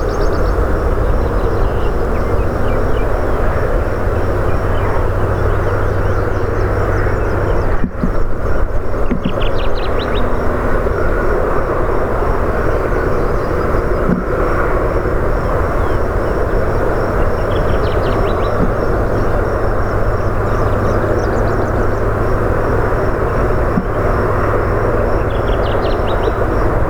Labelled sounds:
Kirtland's Warbler (Setophaga kirtlandii)